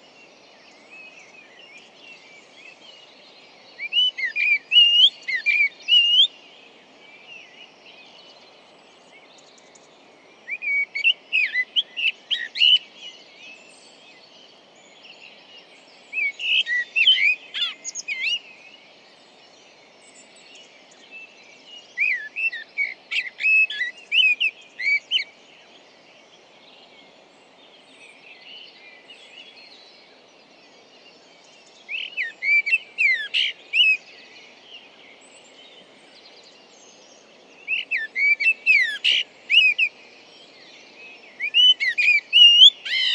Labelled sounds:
Common Blackbird (Turdus merula)
- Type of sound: song